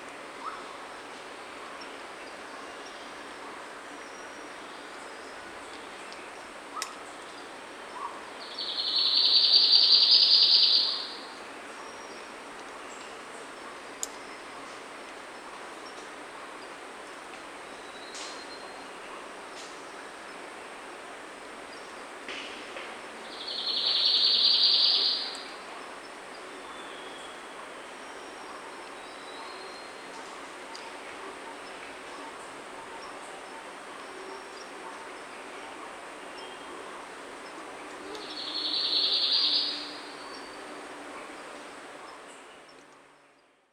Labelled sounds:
Hume's Treecreeper (Certhia manipurensis)
- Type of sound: song